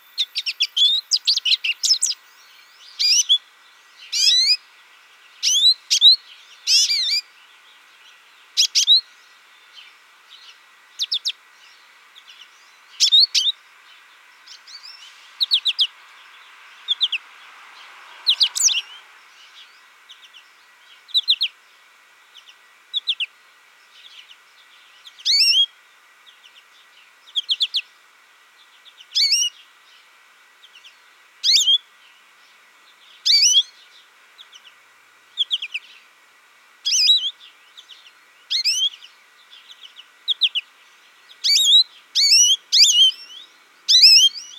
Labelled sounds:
American Goldfinch (Spinus tristis)
- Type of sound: song